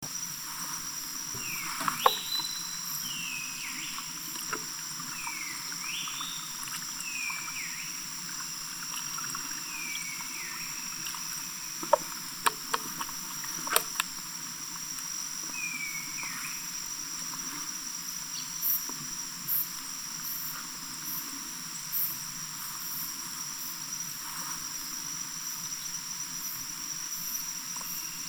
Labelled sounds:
Varzea Schiffornis (Schiffornis major)
- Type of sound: song
- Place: Purus River, Boca do Acre, State of Amazonas, Brazil
- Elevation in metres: 150
- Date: 2016-05-19 08:00
- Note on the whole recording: FCF01756 - Fonoteca Casa da Floresta